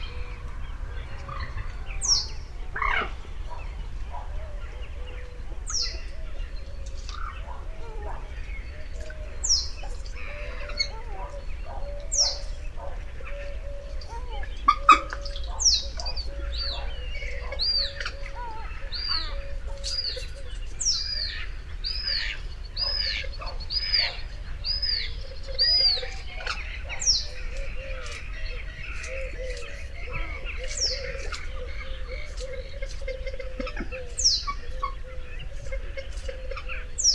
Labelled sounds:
Common Reed Bunting (Emberiza schoeniclus)
- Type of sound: call
- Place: Estany d'Ivars-Vilasana, El Pla d'Urgell, Catalunya, Spain
- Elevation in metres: 240
- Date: 2020-01-04 10:30